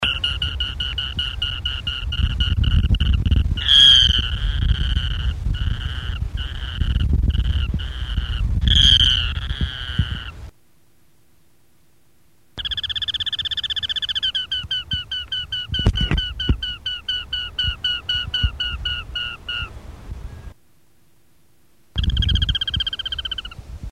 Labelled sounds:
Ocellated Crake (Micropygia schomburgkii)
- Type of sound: call, song
- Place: Tapira, Minas Gerais State, Brazil
- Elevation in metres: 1100
- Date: 2006-09-15 07:30